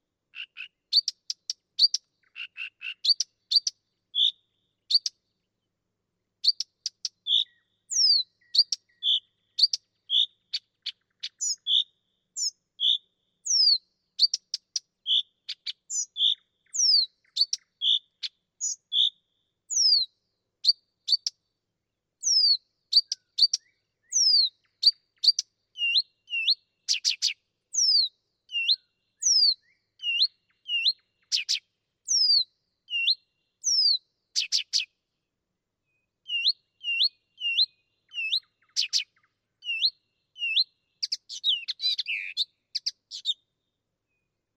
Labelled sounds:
Blyth's Reed Warbler (Acrocephalus dumetorum)
- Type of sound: song